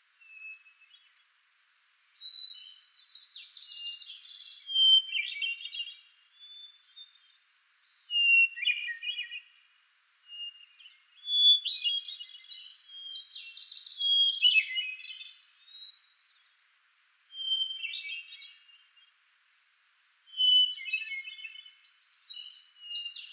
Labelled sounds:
Hermit Thrush (Catharus guttatus)
- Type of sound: song